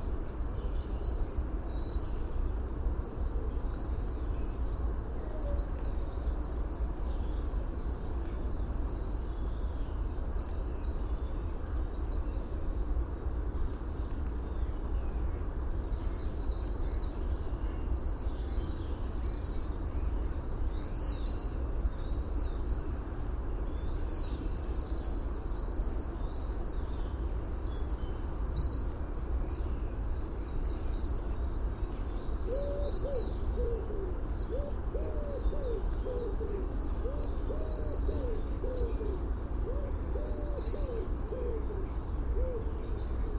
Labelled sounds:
Common Wood Pigeon (Columba palumbus)
- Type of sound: song